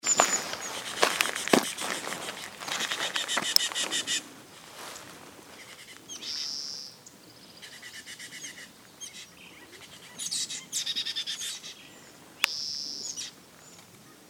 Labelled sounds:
Oak Titmouse (Baeolophus inornatus)
- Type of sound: call, song
- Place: Pinnacles National Park, San Benito County, California, United States
- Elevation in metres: 480
- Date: 2019-05-22 08:00
- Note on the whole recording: A family was moving in the trees with young begging